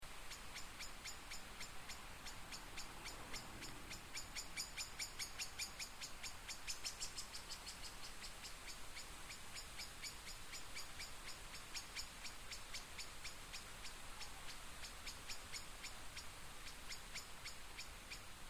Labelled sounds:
Common Blackbird (Turdus merula)
- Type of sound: alarm call
- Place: Kijfhoek, Meijendel, Zuid-Holland, Netherlands
- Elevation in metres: 0
- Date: 2009-07-08 17:30